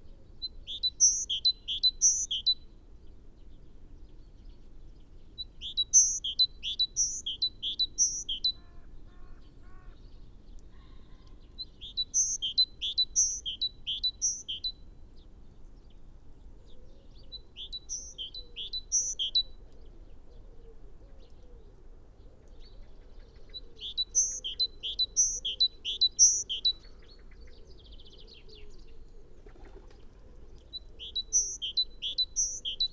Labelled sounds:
Great Tit (Parus major)